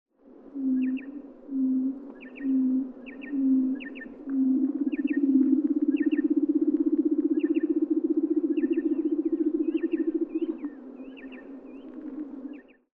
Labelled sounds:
Painted Buttonquail (Turnix varius)
- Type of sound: song
- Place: Ikara-Flinders Ranges National Park, South Australia, Australia
- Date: 2023-10-22 16:00
- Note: Song and soft purring